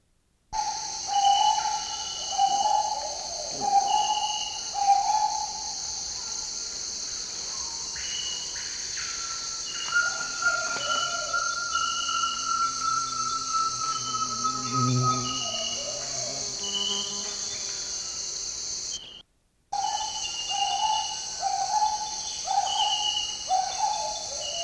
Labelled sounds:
Marbled Wood Quail (Odontophorus gujanensis)
- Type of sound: song
- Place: Reserva Biológica El Zafire, Leticia, Amazonas, Colombia
- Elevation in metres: 150
- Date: 2007-12-03